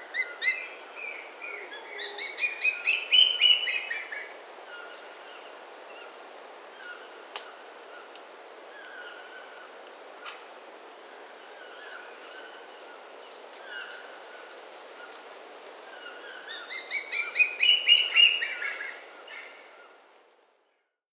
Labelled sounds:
Common Black Hawk (Buteogallus anthracinus)
- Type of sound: call